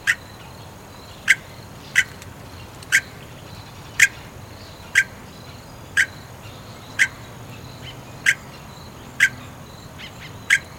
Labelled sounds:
Yellow-headed Blackbird (Xanthocephalus xanthocephalus)
- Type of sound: call